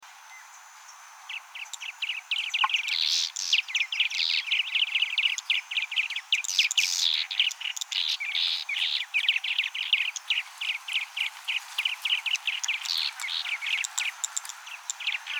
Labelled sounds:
Green-capped Eremomela (Eremomela scotops)
- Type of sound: call
- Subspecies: kikuyuensis
- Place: Nthawa (near Siakago), Siakago, Embu County, Kenya
- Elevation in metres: 1100
- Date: 2021-11-09 13:00